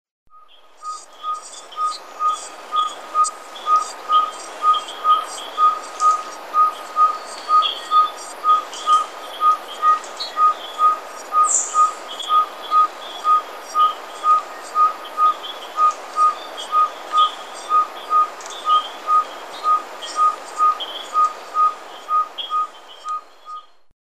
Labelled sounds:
Cloud-forest Pygmy Owl (Glaucidium nubicola)
- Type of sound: song
- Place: Pichincha: Mindo area, Ecuador
- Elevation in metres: 1400